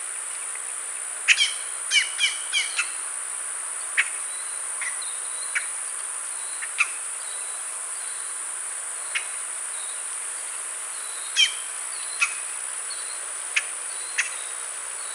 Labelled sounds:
Great-tailed Grackle (Quiscalus mexicanus)